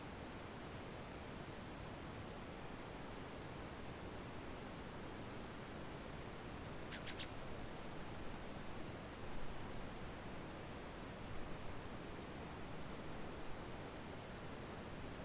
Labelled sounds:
Ring Ouzel (Turdus torquatus)
- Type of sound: nocturnal flight call
- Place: Great Britain (near Aylsham), Norfolk, England, United Kingdom
- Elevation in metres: 20
- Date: 2021-10-31 01:00
- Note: recorded over aylsham garden in Norfolk 1am just this single call